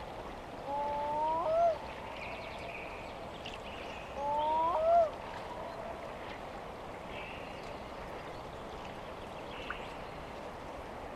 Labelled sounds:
Black-throated Loon (Gavia arctica)